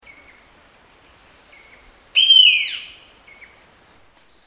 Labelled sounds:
Grey-lined Hawk (Buteo nitidus)
- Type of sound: call
- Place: near Mariquita, Colombia
- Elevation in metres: 260
- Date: 2017-08-10 16:00